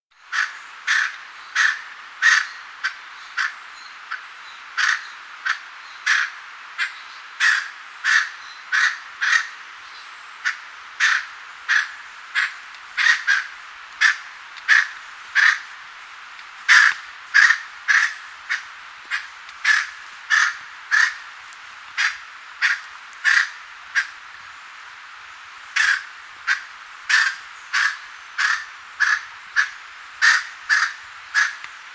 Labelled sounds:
Blue-banded Toucanet (Aulacorhynchus coeruleicinctis)
- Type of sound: song
- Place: Manu road high, Peru
- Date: 2009-07-20 10:00
- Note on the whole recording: ID certainty 100%. (Archiv. tape 541 side A track 161 seq. A)